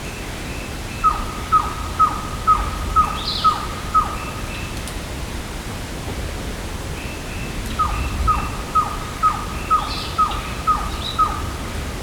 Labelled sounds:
Mountain Trogon (Trogon mexicanus)
- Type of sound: song
- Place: Mesa Campanero, Yécora, Sonora, Mexico
- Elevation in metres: 2100
- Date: 2022-08-08 05:30